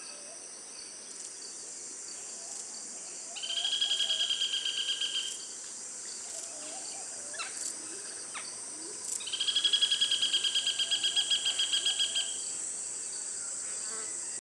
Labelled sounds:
Forest Kingfisher (Todiramphus macleayii)
- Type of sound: call